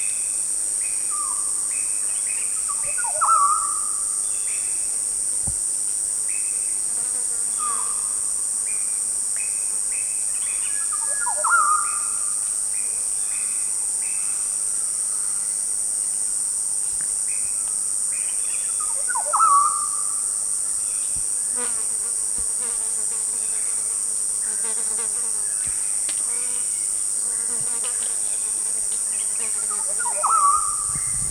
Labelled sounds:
Brown Oriole (Oriolus szalayi)
- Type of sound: song